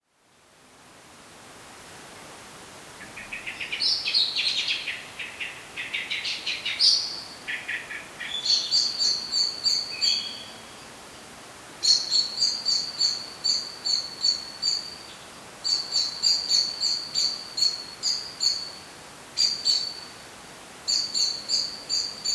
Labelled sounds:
Common Blackbird (Turdus merula)
- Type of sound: alarm call
- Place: Santa Maria, Mato Santo Espírito(near Tavira), Tavira, Faro, Portugal
- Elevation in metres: 30
- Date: 2019-11-08 05:35
- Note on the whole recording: Recorder: Zoom H1n Windscreen: Zoom WSU-1 File format: WAV 48000Hz 24bits Sound analysis software: I use Audacity to extract and edit calls (High-pass filter 1000Hz/6dB, sound normalized to -3dB)